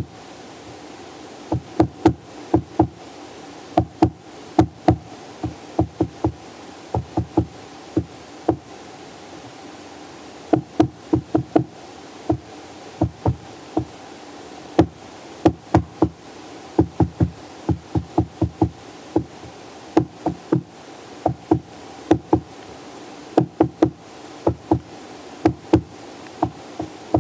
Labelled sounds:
Black Woodpecker (Dryocopus martius)
- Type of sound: drumming